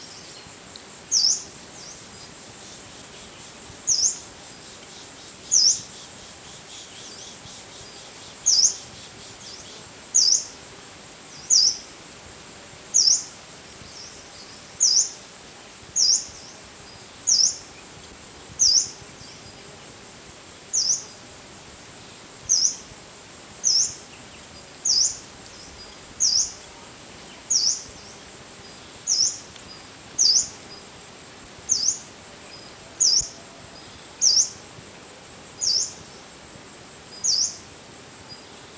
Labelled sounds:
Yellow-browed Warbler (Phylloscopus inornatus)
- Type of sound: call
- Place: Doi Suthep-Pui National Park (near Don Kaeo), Mae Rim District, Chiang Mai, Thailand
- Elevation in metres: 1600
- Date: 1983-01-30 11:20
- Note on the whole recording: One in upper storey of pine forest near summit of Doi Pui at 1600m